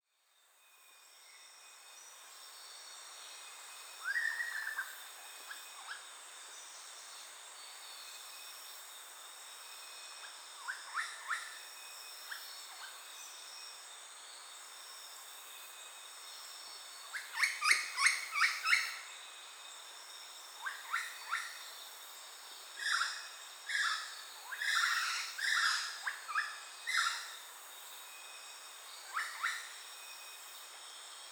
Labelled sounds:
Great Slaty Woodpecker (Mulleripicus pulverulentus)
- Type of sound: call, flight call, subsong
- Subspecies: pulverulentus
- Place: Mersing (near Kahang), Johor, Malaysia
- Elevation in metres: 260
- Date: 2022-07-31 09:30